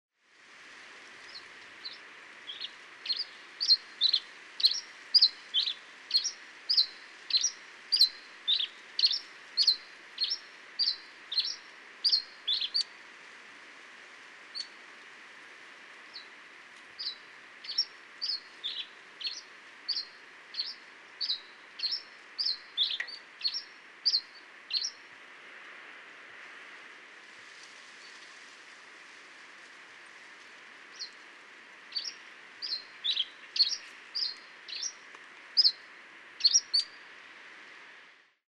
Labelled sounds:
Grey-hooded Sierra Finch (Phrygilus gayi)
- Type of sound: song
- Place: El Yeso road (lower part), Región Metropolitana, Chile
- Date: 2018-11-29 11:30